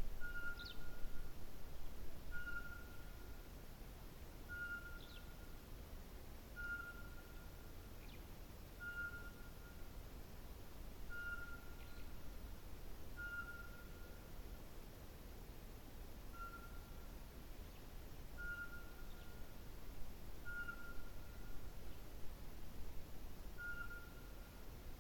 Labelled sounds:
Eurasian Pygmy Owl (Glaucidium passerinum)